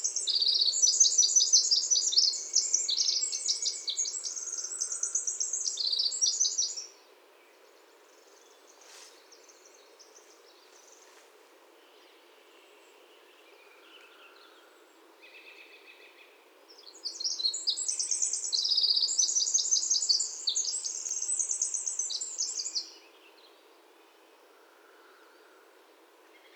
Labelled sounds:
Pacific Wren (Troglodytes pacificus)
- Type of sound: song